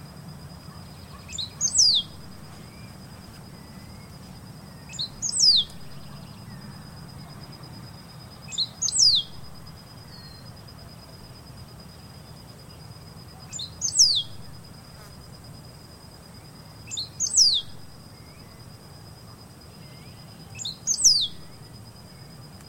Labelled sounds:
Pampa Finch (Embernagra platensis)
- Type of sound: song